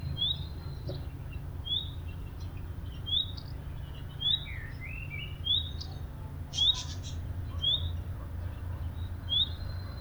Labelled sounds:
Common Redstart (Phoenicurus phoenicurus)
- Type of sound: call
- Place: Brenzone (near Brenzone sul Garda), Provincia di Verona, Veneto, Italy
- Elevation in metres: 160
- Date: 2018-06-24 19:10